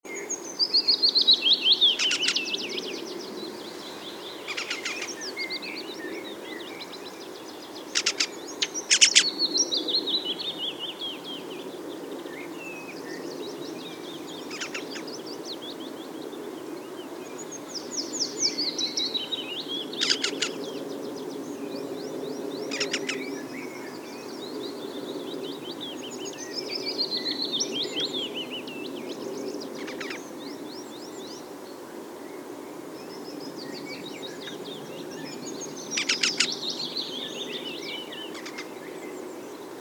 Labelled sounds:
Ring Ouzel (Turdus torquatus)
- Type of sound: call
- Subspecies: torquatus
- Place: Tafelbergheide, Huizen, Netherlands
- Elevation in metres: 25
- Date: 2009-04-18 8:00
- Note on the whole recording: Calls of perched migrants